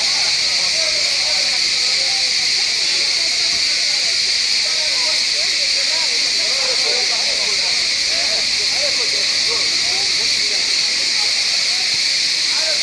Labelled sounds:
Amur Falcon (Falco amurensis)
- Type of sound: flight call